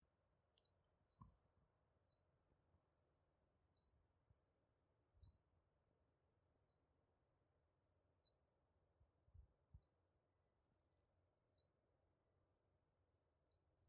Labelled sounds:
Common Chiffchaff (Phylloscopus collybita)
- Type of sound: call
- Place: Aberdeen, Aberdeen City, Scotland, United Kingdom
- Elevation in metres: 0
- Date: 2017-01-20 13:00
- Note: variant call - same as that recorded in XC356004